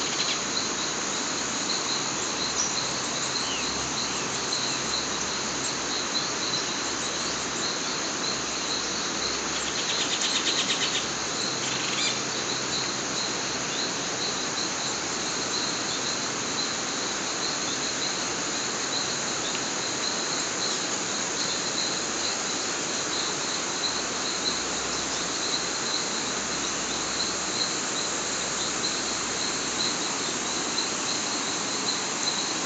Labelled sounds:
Yellow-tufted Woodpecker (Melanerpes cruentatus)
- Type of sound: song